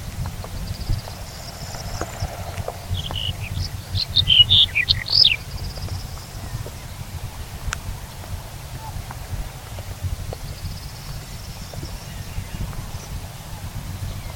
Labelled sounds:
Black-headed Bunting (Emberiza melanocephala)
- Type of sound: song